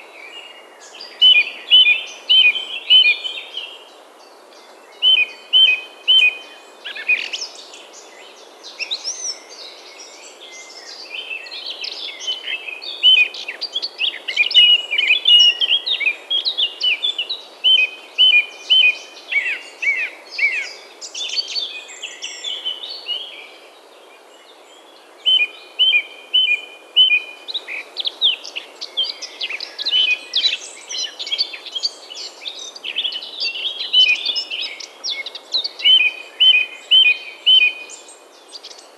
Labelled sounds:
Song Thrush (Turdus philomelos)
- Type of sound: song